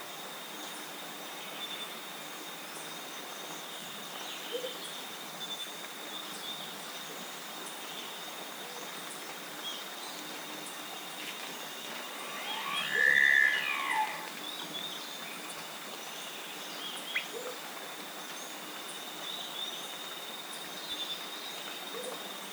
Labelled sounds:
Wattled Guan (Aburria aburri)
- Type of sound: song